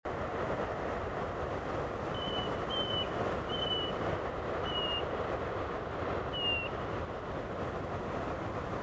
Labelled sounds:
European Golden Plover (Pluvialis apricaria)
- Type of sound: nocturnal flight call
- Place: Diùranais, Cataibh, Na Gàidhealtachd, Scotland, United Kingdom
- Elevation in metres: 30
- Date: 2020-09-26 22:33